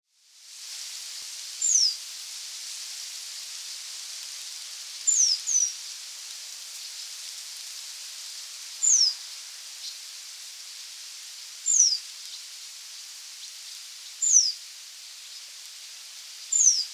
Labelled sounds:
White-crowned Penduline Tit (Remiz coronatus)
- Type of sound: call
- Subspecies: coronatus
- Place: Ucharal, Almaty oblast, Kazakhstan
- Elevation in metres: 460
- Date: 2013-07-07 10:00